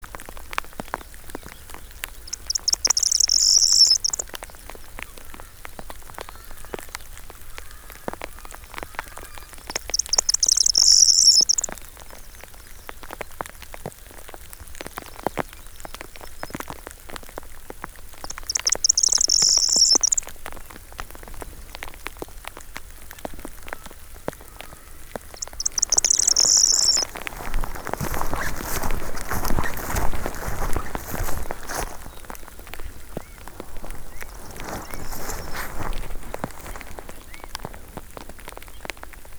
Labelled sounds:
Corn Bunting (Emberiza calandra)
- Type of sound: song
- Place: Apanasenkovskiy rayon, Stavropolskiy kray, Russian Federation
- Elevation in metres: 10
- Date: 2017-04-14 06:30